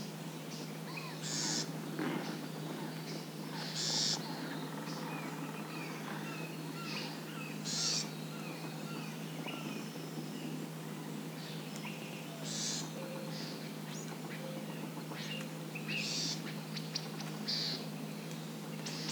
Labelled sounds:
Bewick's Wren (Thryomanes bewickii)